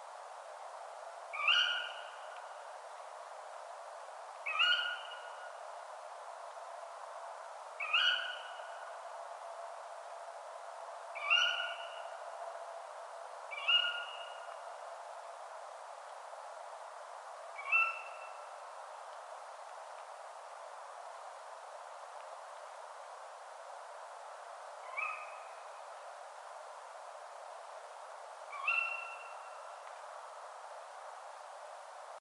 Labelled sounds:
Tawny Owl (Strix aluco)
- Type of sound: call